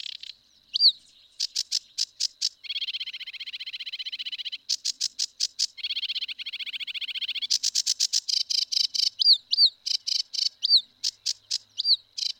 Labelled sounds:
Sedge Warbler (Acrocephalus schoenobaenus)
- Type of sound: song